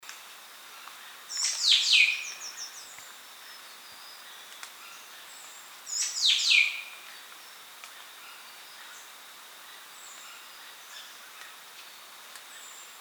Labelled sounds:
Malia (Malia grata)
- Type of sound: call
- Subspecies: stresemanni
- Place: Wolo, Kolaka Regency, South East Sulawesi, Indonesia
- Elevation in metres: 1890
- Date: 2018-09-18 06:47